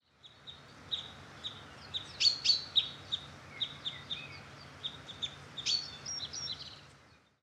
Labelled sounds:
Parrot Crossbill (Loxia pytyopsittacus)
- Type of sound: flight call
- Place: Fårskäret, Nordmaling Municipality, Västerbottens län, Sweden
- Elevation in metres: 0
- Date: 2023-05-04 05:30